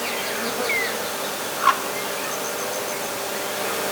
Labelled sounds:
Comb Duck (Sarkidiornis sylvicola)
- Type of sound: flight call
- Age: adult
- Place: Damião, Paraíba, Brazil
- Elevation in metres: 600
- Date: 2023-04-05 09:30